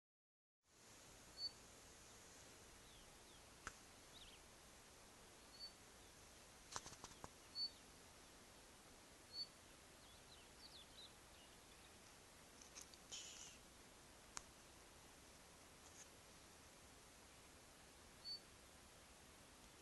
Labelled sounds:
Common Redstart (Phoenicurus phoenicurus)
- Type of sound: call
- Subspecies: samamisicus
- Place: Hevel Eilot, Aqaba, Israel
- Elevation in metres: 80
- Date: 2013-03-17 08:30